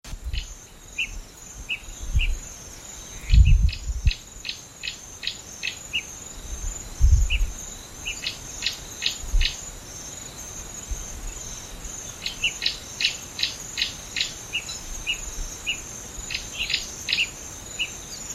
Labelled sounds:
Grey-backed Camaroptera (Camaroptera brevicaudata)
- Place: Bakoumba, Lekoko, Haut-Ogooue, Gabon
- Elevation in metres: 600
- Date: 2021-05-31 07:01
- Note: Active secondary forest